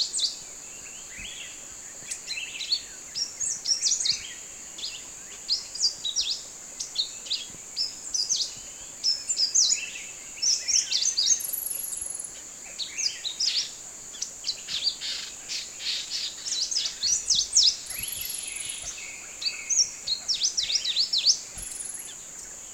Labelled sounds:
Claudia's Leaf Warbler (Phylloscopus claudiae)
- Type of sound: song